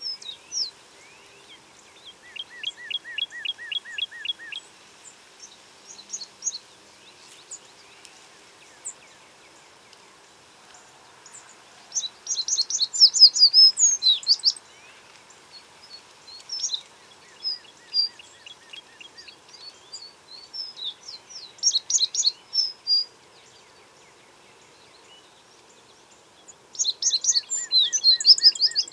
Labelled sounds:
American Tree Sparrow (Spizelloides arborea)
- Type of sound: song